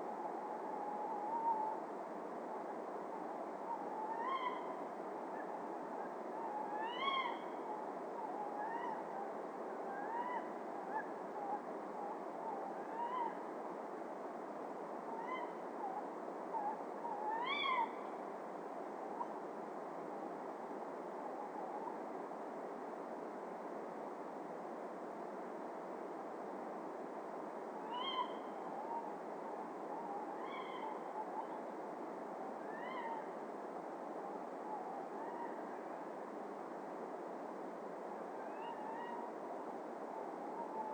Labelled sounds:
Tawny Owl (Strix aluco)
- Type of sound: call